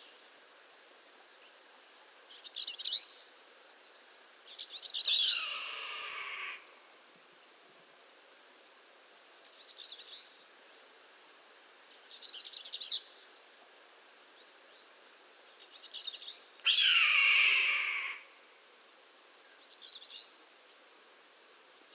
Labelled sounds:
Red-tailed Hawk (Buteo jamaicensis)
- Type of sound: call